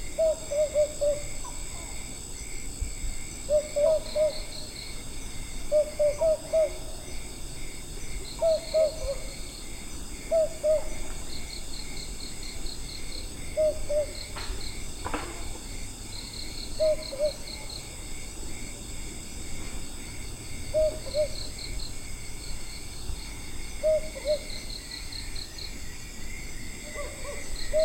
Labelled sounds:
Timor Boobook (Ninox fusca)
- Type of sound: song